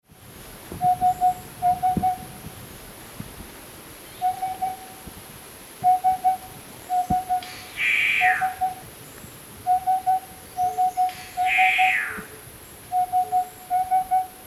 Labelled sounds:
Tropical Boubou (Laniarius major)
- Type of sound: song
- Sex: female, male
- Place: Gwassi Hills, Kenya
- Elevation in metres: 2150
- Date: 2015-10-28 09:00